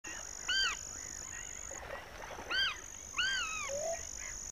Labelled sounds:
Black-tailed Godwit (Limosa limosa)
- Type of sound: call
- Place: brazo del este, sevilla, andalucía, Spain
- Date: 2016-03-29